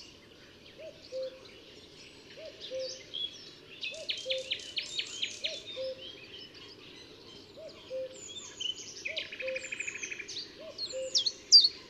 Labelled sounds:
Common Chiffchaff (Phylloscopus collybita)
- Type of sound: song